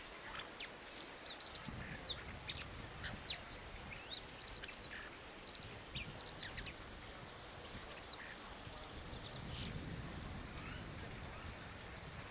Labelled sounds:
Radde's Accentor (Prunella ocularis)